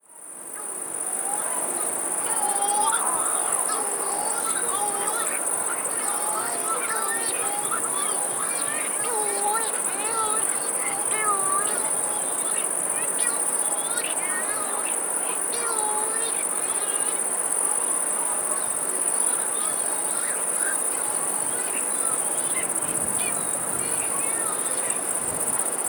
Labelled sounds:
Scopoli's Shearwater (Calonectris diomedea)
- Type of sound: call, flight call
- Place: Marseille, Bouches-du-Rhône, Provence-Alpes-Côte d'Azur, France
- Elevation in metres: 20
- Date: 2015-07-13 23:00
- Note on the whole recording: Tettigonia viridissima and Decticus albifrons bushcrickets in the background. High-pass filter (250Hz, 12dB)